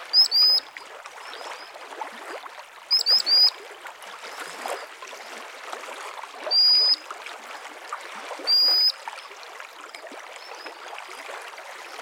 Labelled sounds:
Common Sandpiper (Actitis hypoleucos)